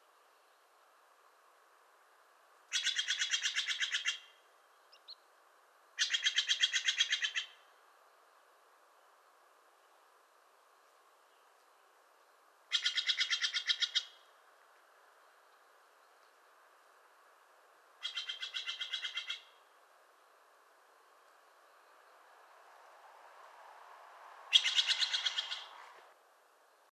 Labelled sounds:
Steller's Jay (Cyanocitta stelleri)
- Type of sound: call